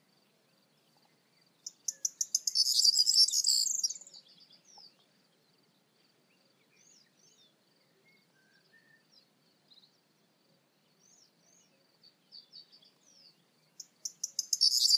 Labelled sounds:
Corn Bunting (Emberiza calandra)
- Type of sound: song
- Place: Oder-Spree (near Storkow (Mark)), Brandenburg, Germany
- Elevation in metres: 40
- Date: 2021-06-17 04:42